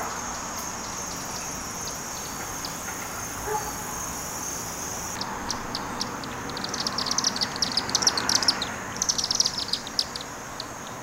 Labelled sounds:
Chimney Swift (Chaetura pelagica)
- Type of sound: call